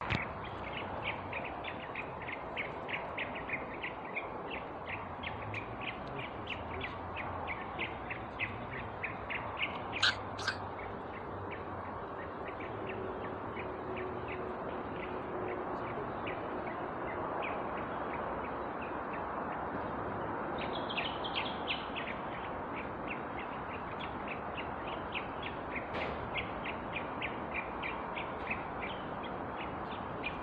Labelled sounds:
Yellow-whiskered Greenbul (Eurillas latirostris)
- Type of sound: song
- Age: adult
- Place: Karura Forest, Nairobi, Kenya
- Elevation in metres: 1700
- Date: 2021-09-14 08:38